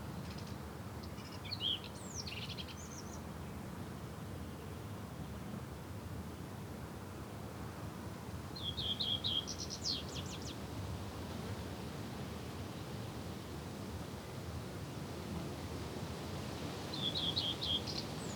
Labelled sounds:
Common Redstart (Phoenicurus phoenicurus)
- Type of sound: song